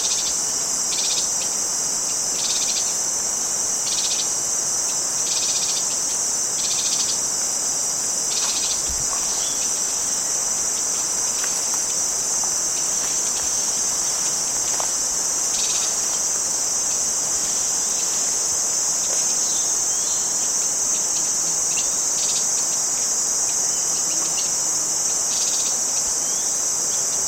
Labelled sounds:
Chestnut-crested Yuhina (Staphida everetti)
- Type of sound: call
- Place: Paya Maga, Sarawak, Borneo, Malaysia
- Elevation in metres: 1200
- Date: 2014-11-01 10:00